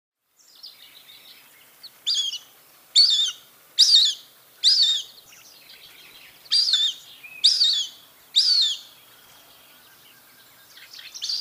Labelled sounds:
Cooper's Hawk (Accipiter cooperii)
- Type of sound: call
- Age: juvenile
- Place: Monument Rd and nearby trails, Tijuana River Valley, San Diego, California, United States
- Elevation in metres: 10
- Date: 2020-06-22 06:21
- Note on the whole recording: lone juvenile flew to perch and called